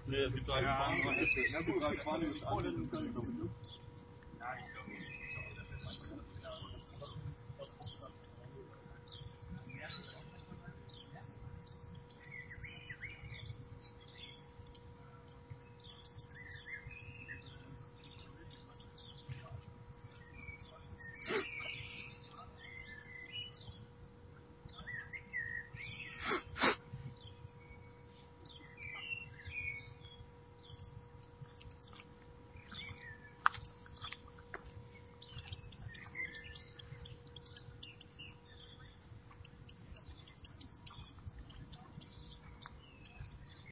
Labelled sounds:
Black Redstart (Phoenicurus ochruros)
- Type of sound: alarm call